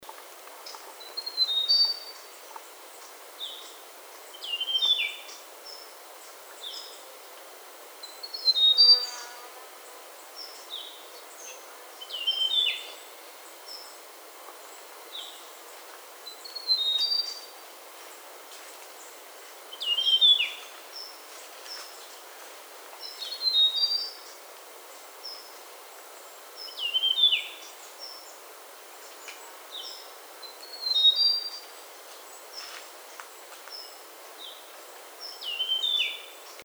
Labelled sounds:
Mountain Tailorbird (Phyllergates cucullatus)
- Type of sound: song
- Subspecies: stentor
- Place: Sulawesi, Lore Lindu, mid levels, Anaso Trail, North Lore, Poso, Indonesia
- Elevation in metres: 2100
- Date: 2014-08-14 11:36